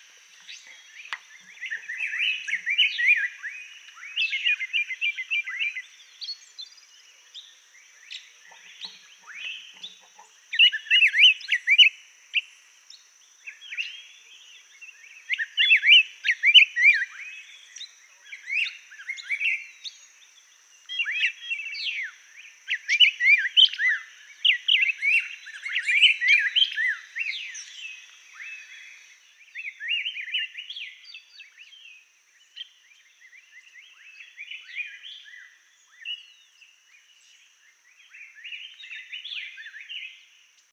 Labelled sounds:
Yellow Grosbeak (Pheucticus chrysopeplus)
- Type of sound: song